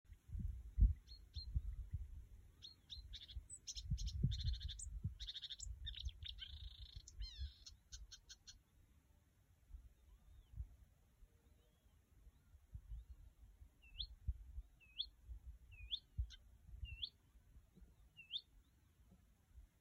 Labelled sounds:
Marsh Warbler (Acrocephalus palustris)
- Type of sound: song
- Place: Hacksta, Uppsala, Uppsala län, Sweden
- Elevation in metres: 20
- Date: 2020-06-19 23:30